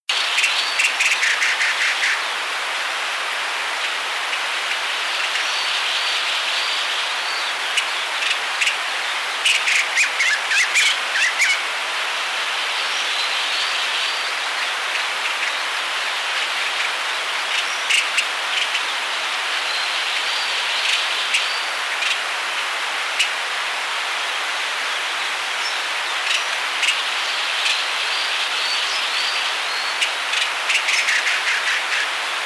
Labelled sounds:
Placid Greenbul (Phyllastrephus placidus)
- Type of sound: song
- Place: Kisinga Rugaro Forest Reserve (aka - Kisinga Lugano), Tanzania
- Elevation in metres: 1770
- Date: 1992-01-30 06:33